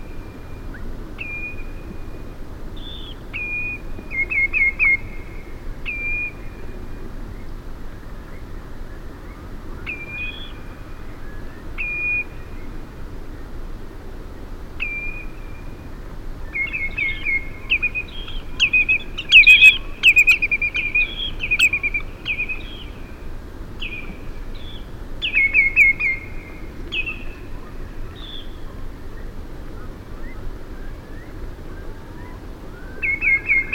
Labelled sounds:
Common Greenshank (Tringa nebularia)
- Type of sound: call